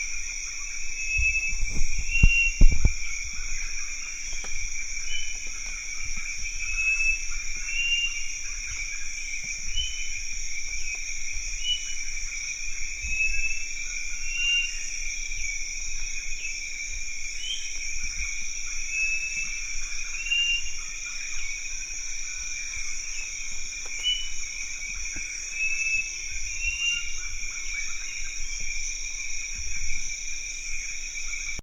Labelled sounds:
Fire-crested Alethe (Alethe castanea)
- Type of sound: call